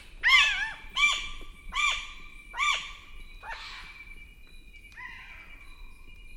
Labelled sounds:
Feline Owlet-nightjar (Aegotheles insignis)
- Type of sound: call
- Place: nr German Camp, Syoubri, Arfak Mountains, Indonesia
- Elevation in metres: 2200
- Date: 2017-09-14 03:00